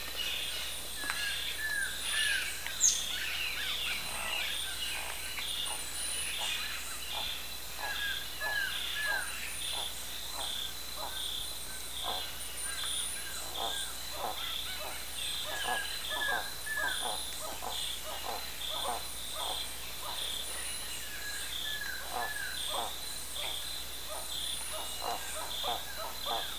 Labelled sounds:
Collared Trogon (Trogon collaris)
- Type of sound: song
- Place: Bremen-Quebrada Guaguas, Vereda Cruces, Filandia, Quindío, Colombia
- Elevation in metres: 1910
- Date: 2008-01-11 06:40
- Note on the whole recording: ID accurancy: 100%. Habitat: Canopy of low Montane humid forest. Code: OHM019A_2227 Trogon collaris. Equipment: Marantz PMD 222 with Sennheiser ME 66, TDK 60 SA-II